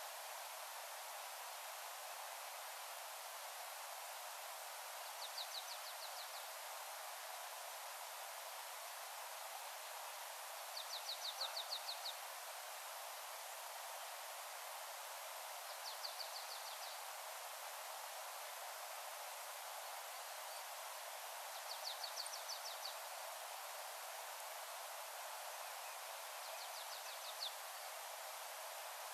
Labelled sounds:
Marsh Tit (Poecile palustris)
- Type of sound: song